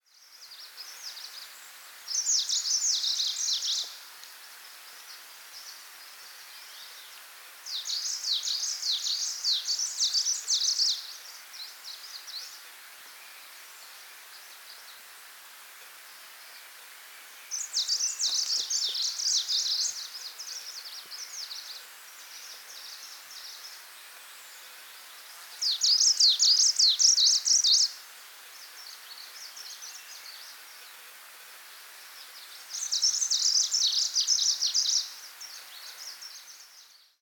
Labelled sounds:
Greenish Warbler (Phylloscopus trochiloides)
- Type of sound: song
- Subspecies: viridanus
- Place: Ili-Alatau NP, Karasay District, Almaty Province, Kazakhstan
- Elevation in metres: 2300
- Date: 2023-06-13 08:00